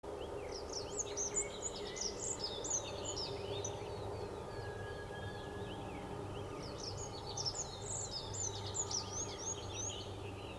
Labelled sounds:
Olive-backed Pipit (Anthus hodgsoni)
- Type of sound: song
- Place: Surgutsky District, Khanty-Mansiyskiy avtonomnyy okrug, Russian Federation
- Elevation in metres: 60
- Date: 2018-05-29 02:30